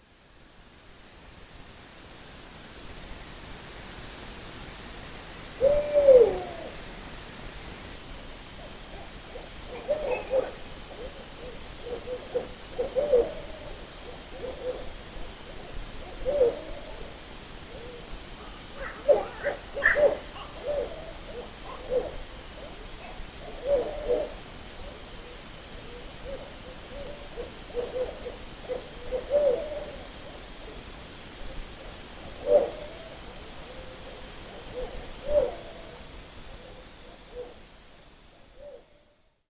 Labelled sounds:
Barred Owl (Strix varia)
- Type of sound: call, dueting
- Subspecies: georgica
- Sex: female, male
- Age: adult
- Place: Skidaway Island, Chatham County, GA USA, United States
- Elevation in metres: 0
- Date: 2020-02-09 21:30
- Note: Courtship between two Barred Owls, called dueting